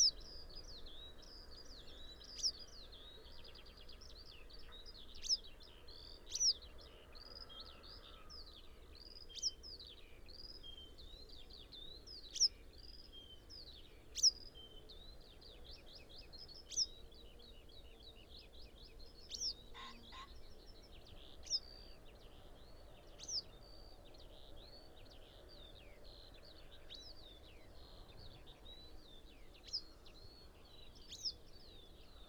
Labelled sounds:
Western Yellow Wagtail (Motacilla flava)
- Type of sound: call, flight call
- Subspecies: flavissima
- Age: adult
- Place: Ryedale District (near West Lutton), North Yorkshire, England, United Kingdom
- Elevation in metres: 120
- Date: 2023-06-12 06:29